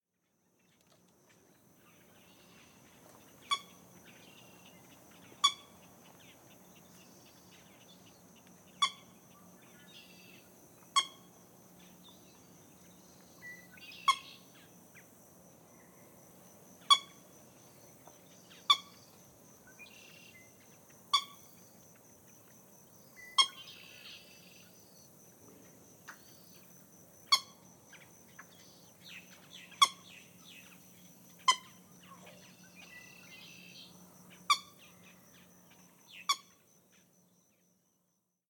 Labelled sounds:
Common Gallinule (Gallinula galeata)
- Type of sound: call
- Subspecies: cachinnans
- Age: adult
- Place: Skidaway Island, Chatham County, GA USA, United States
- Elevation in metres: 0
- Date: 2020-06-26 08:30
- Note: The yelp call is used around the nest. This one came from the salt marsh adjacent to the freshwater marsh where the nest was located